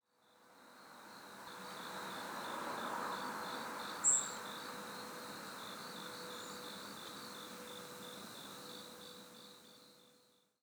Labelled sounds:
Grey-backed Thrush (Turdus hortulorum)
- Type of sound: call, nocturnal flight call
- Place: Tianlin Community, Shanghai, China
- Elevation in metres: 10
- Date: 2022-10-14 02:26